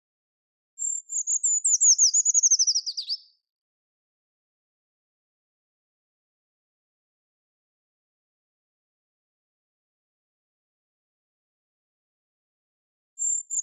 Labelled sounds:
Eurasian Treecreeper (Certhia familiaris)
- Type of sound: song
- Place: Gmina Leoncin (near Leoncin), nowodworski, mazowieckie, Poland
- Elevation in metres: 70
- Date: 2018-03-23 11:00